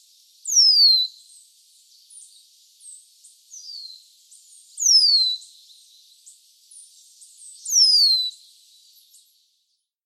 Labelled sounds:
Scrub Blackbird (Dives warczewiczi)
- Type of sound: call
- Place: Mindo, Pichincha, Ecuador
- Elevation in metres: 1200
- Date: 2015-04-10 06:30